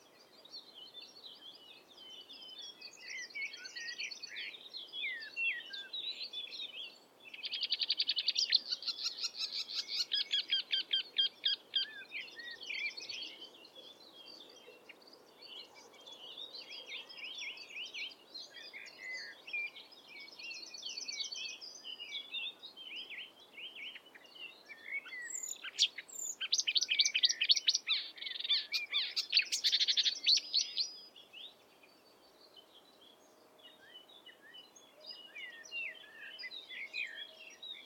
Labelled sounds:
Marsh Warbler (Acrocephalus palustris)
- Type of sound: song
- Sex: male
- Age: adult
- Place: Gmina Zakliczyn (near Charzewice), tarnowski, Lesser Poland Voivodeship, Poland
- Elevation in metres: 220
- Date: 2022-06-07 09:30